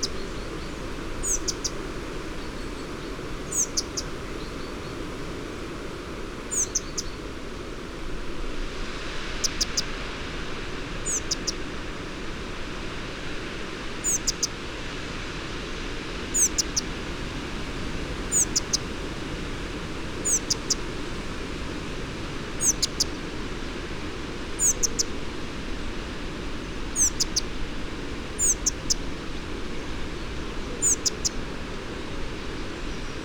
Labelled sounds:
Spotted Flycatcher (Muscicapa striata)
- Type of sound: song